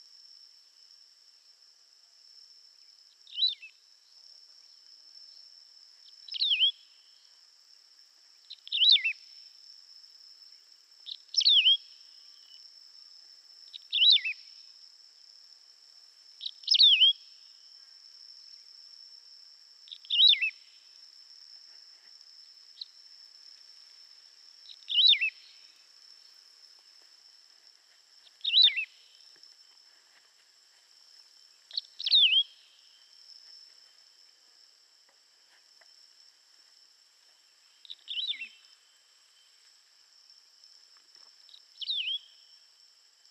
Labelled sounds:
Wedge-tailed Grass Finch (Emberizoides herbicola)